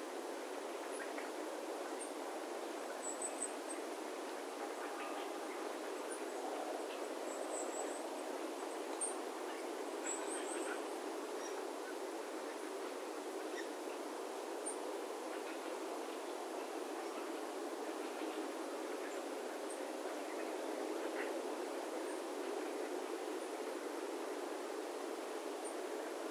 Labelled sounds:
Goldcrest (Regulus regulus)
- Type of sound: call